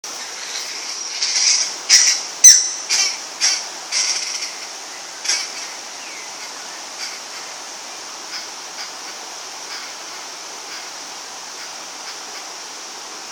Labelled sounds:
Green Heron (Butorides virescens)
- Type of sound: alarm call
- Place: San Buenaventura, Cortés, Honduras
- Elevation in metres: 300
- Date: 2015-07-12 08:00